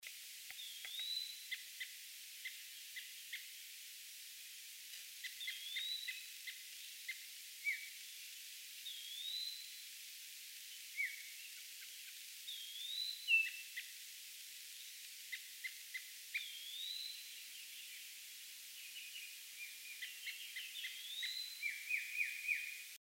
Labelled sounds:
Eastern Wood Pewee (Contopus virens)
- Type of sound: song
- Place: Bald Mountain Park, South RA, Oakland County, MI, United States
- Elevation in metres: 280
- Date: 2016-06-12 20:30